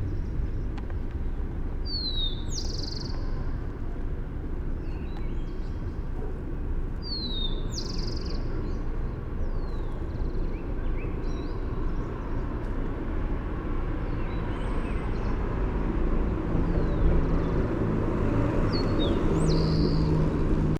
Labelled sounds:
Rufous-collared Sparrow (Zonotrichia capensis)
- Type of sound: song